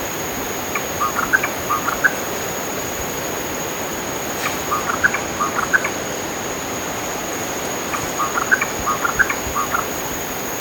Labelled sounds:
Song Wren (Cyphorhinus phaeocephalus)
- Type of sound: subsong